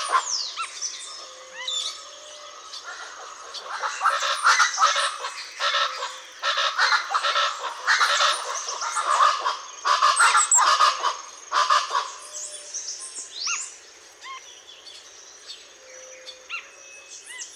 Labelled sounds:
Little Chachalaca (Ortalis motmot)
- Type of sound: song